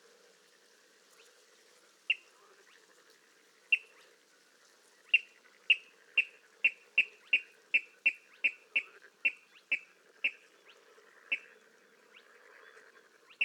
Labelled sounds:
Water Rail (Rallus aquaticus)
- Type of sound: call
- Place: Lauwersoog, De Marne, Groningen, Netherlands
- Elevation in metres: 0
- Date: 2012-05-06 23:00